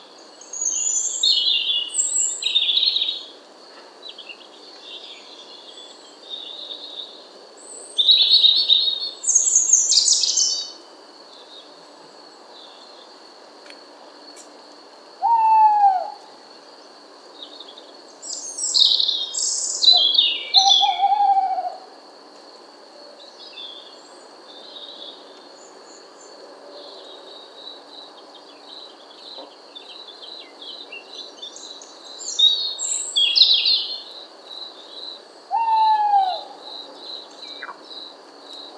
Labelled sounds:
Tawny Owl (Strix aluco)
- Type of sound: song
- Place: Ploërmel, Morbihan, Bretagne, France
- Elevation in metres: 50
- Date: 2023-05-03 22:00